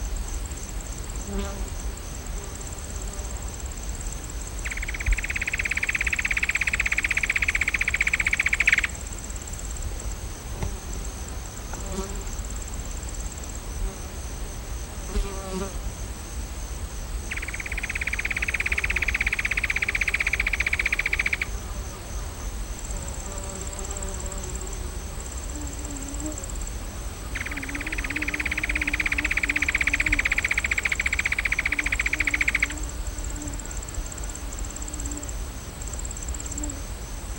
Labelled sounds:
Rusty-backed Antwren (Formicivora rufa)
- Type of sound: song